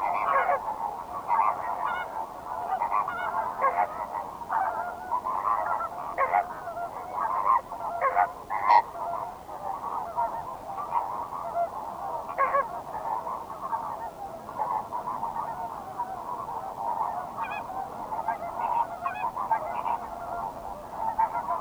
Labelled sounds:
Greater Flamingo (Phoenicopterus roseus)
- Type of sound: call